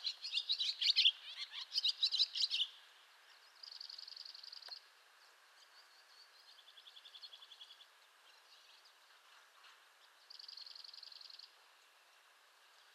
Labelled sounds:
Barn Swallow (Hirundo rustica)
- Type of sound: song